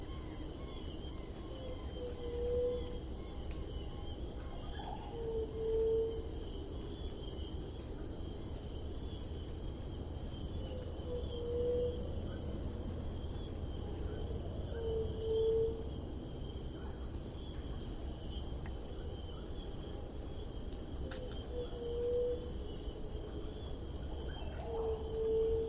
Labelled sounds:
White-tipped Dove (Leptotila verreauxi)
- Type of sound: song
- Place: Ixhuatlan del Sureste, Veracruz, Mexico
- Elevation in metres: 30
- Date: 2016-06-02 08:00